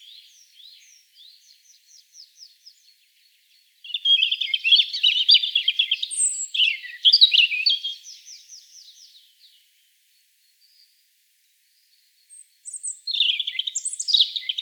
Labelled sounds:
European Robin (Erithacus rubecula)
- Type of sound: song